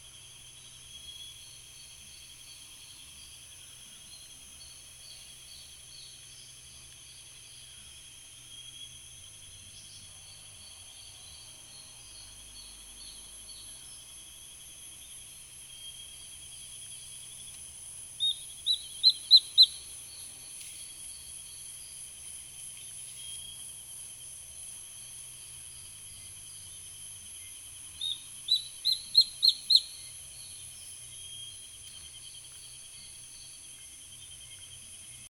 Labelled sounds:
Magdalena Antbird (Sipia palliata)
- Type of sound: song